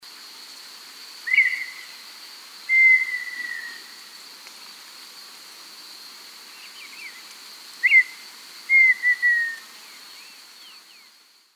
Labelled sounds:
Red-winged Tinamou (Rhynchotus rufescens)
- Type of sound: song
- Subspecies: rufescens
- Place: Road to Remanso, Lençóis, Chapada Diamantina, BA, Brazil
- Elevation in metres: 400
- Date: 2001-11-22 08:02
- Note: Area of humid forest cleared for pasture and then abandoned and overgrown with Solanum lycocarpum